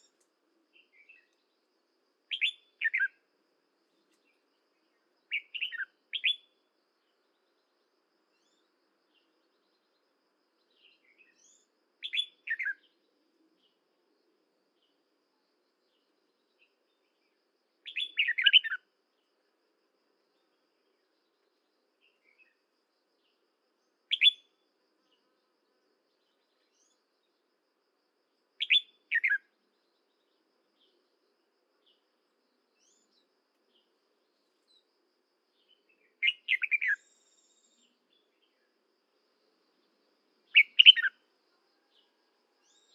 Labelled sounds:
Red-whiskered Bulbul (Pycnonotus jocosus)
- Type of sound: song